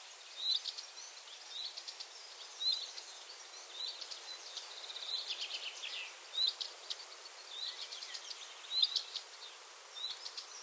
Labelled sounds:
Common Redstart (Phoenicurus phoenicurus)